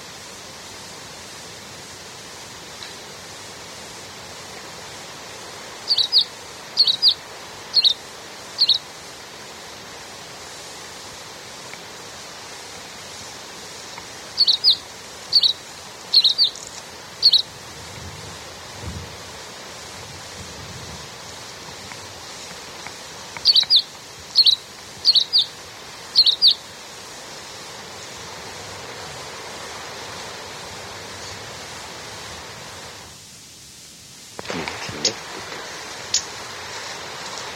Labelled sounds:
Patagonian Sierra Finch (Phrygilus patagonicus)